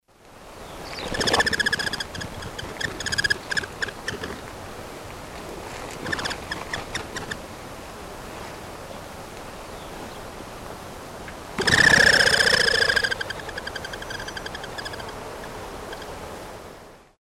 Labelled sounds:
Black-winged Ground Dove (Metriopelia melanoptera)
- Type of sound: wing whir
- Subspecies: saturatior
- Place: Napo: Antisana, Ecuador
- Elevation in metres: 4500